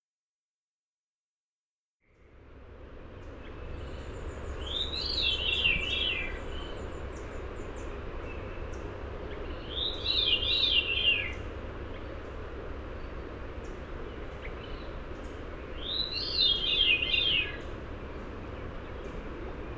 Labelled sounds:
Veery (Catharus fuscescens)
- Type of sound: call, song
- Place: Fraser-Fort George E (near Hixon), Fraser-Fort George, British Columbia, Canada
- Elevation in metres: 600
- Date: 2017-07-09 20:30
- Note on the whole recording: Recorded in a wooded area in the crook of a bend of a local creek right behind the local community hall